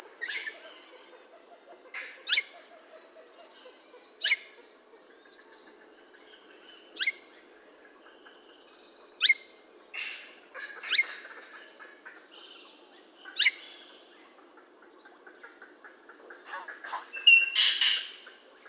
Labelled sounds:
Mexican Cacique (Cassiculus melanicterus)
- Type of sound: call
- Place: Ventanilla, Mazunte, Santa María Tonameca, Oaxaca, Mexico
- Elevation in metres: 60
- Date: 2021-02-14 09:00
- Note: Wildtronic Mono Amplified Tascam DR05